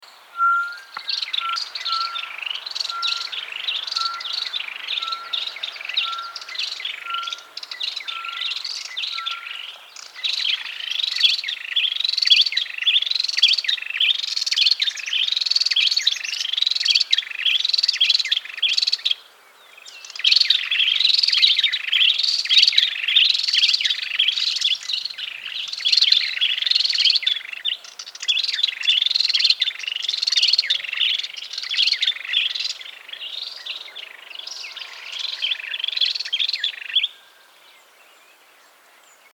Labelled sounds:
Hunter's Cisticola (Cisticola hunteri)
- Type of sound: song
- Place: Ngorongoro crater rim, picnic site, Arusha Region, Tanzania
- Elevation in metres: 2300
- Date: 2017-11-05 07:25